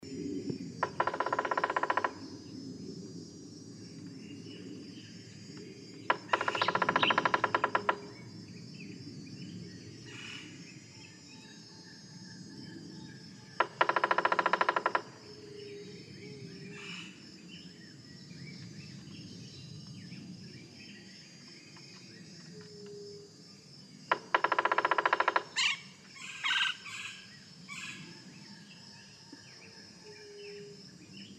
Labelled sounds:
Gila Woodpecker (Melanerpes uropygialis)
- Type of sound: call, drumming
- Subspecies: uropygialis
- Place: Arroyo La Aduana, Álamos, Sonora, Mexico
- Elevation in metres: 600
- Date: 2018-07-23 07:52
- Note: not seen drumming, ID on slowness of drum and circumstantial evidence of calls from same area as drums; = M. u. fuscescens of other lists